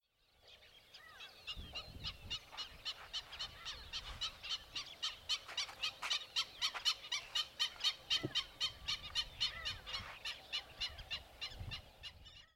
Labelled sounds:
Black-winged Stilt (Himantopus himantopus)
- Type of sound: alarm call
- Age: adult
- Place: Al Qudra Lake, United Arab Emirates
- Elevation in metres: 70
- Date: 2020-05-15 08:00
- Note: Mobbing calls from birds flying over track; young nearby. High pass filter at 500Hz /6db to reduce wind hum. Exact location has been shifted somewhat as true site is somewhat sensitive